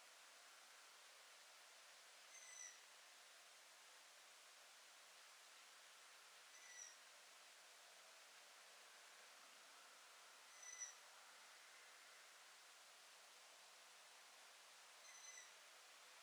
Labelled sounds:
Long-eared Owl (Asio otus)
- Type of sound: call